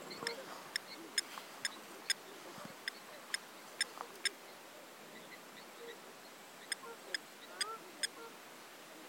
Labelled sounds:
Blacksmith Lapwing (Vanellus armatus)
- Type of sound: alarm call
- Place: Klerksdorp, Southern DC, North West, South Africa
- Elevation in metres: 1400
- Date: 2018-05-22 10:30